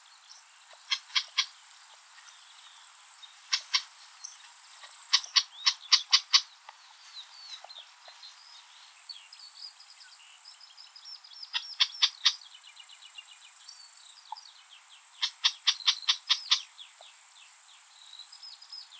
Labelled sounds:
Red-backed Shrike (Lanius collurio)
- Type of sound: call
- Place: Gmina Białowieża (near Budy), hajnowski, podlaskie, Poland
- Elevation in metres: 160
- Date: 2016-07-16 15:00